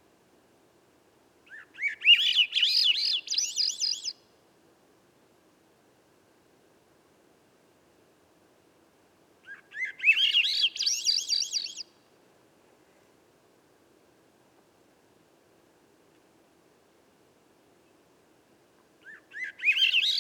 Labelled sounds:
Swainson's Thrush (Catharus ustulatus)
- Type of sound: song